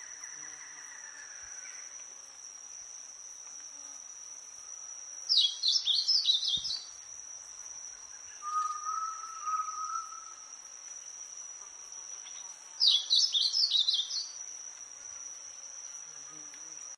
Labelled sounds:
Blackish-blue Seedeater (Amaurospiza moesta)
- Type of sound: song